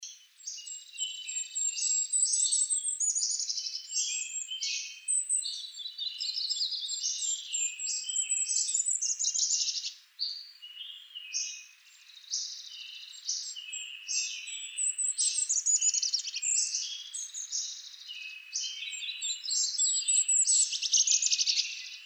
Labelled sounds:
Golden-crowned Kinglet (Regulus satrapa)
- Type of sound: song
- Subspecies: olivaceus
- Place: Yard Creek Provincial Park, W of Revelstoke, British Columbia, Canada
- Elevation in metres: 400
- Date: 2014-06-29 04:28
- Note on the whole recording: Individual No 1, 4th recording of it (no others uploaded--even worse!); some filtering and amplifying